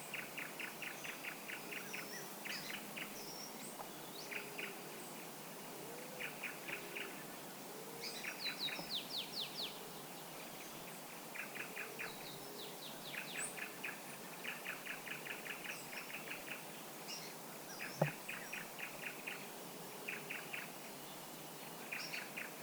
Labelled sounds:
White-throated Spadebill (Platyrinchus mystaceus)
- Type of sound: call